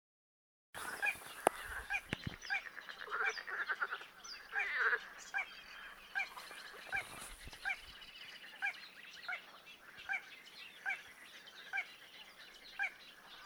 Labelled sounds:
Little Crake (Zapornia parva)
- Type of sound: song
- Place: Gmina Szamocin (near Miasteczko Krajeńskie), chodzieski, Wielkopolskie, Poland
- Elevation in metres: 50
- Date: 2021-05-29 01:30